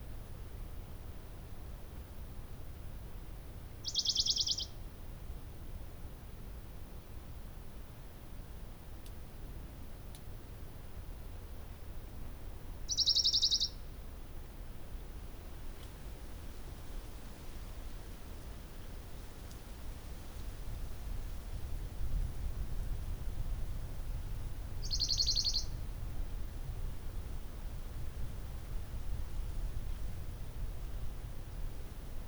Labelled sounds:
Western Bonelli's Warbler (Phylloscopus bonelli)
- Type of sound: song